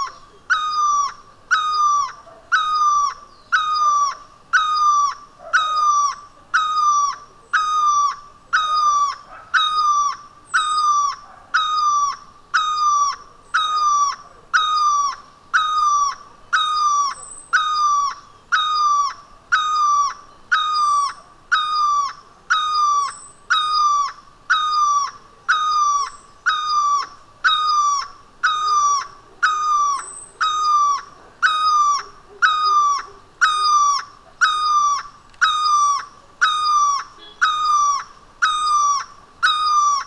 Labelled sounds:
Great Barbet (Psilopogon virens)
- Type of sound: song